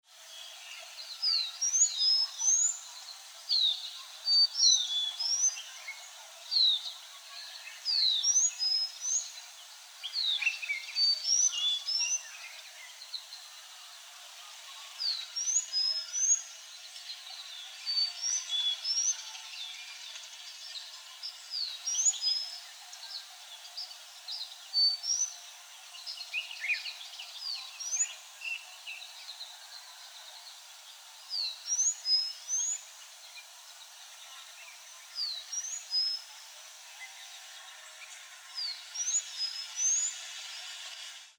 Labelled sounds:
Western Citril (Crithagra frontalis)
- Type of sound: song
- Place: Arusha, Arusha, Tanzania
- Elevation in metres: 1250
- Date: 2011-11-09 16:54
- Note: Bird singing from a tree top with some other silent individuals nearby